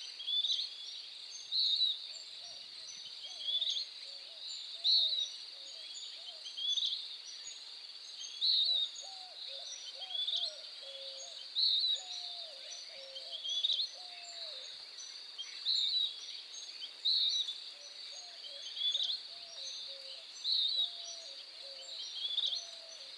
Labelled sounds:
Western Wood Pewee (Contopus sordidulus)
- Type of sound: dawn song